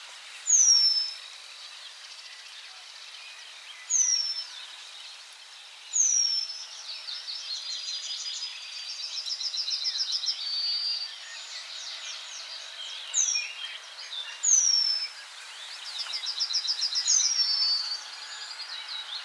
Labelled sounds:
Eurasian Penduline Tit (Remiz pendulinus)
- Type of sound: call
- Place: Gmina Goniądz (near Goniądz), Powiat moniecki, Podlaskie, Poland
- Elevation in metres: 110
- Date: 2022-05-16 09:00